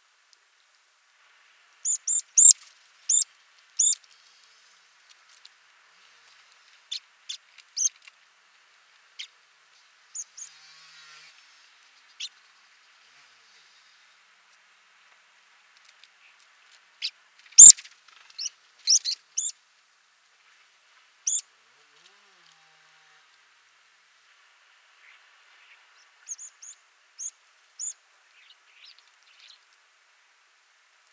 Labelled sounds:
European Rock Pipit (Anthus petrosus)